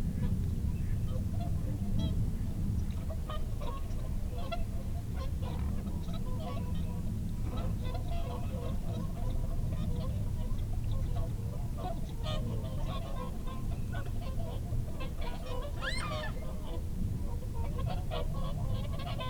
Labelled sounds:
Whooper Swan (Cygnus cygnus)